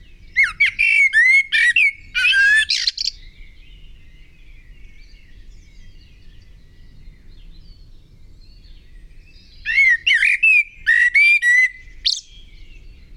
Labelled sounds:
Common Blackbird (Turdus merula)
- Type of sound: song